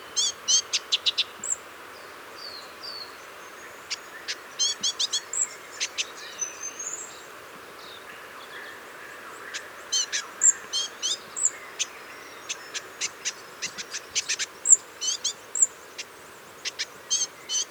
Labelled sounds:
Tasmanian Thornbill (Acanthiza ewingii)
- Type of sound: call